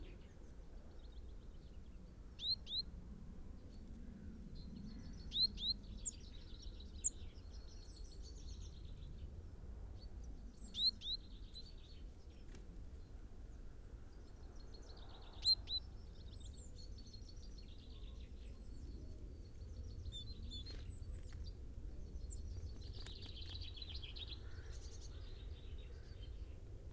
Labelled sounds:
Great Tit (Parus major)
- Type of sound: call
- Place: Ryedale District (near West Lutton), North Yorkshire, England, United Kingdom
- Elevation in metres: 100
- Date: 2015-03-03 06:52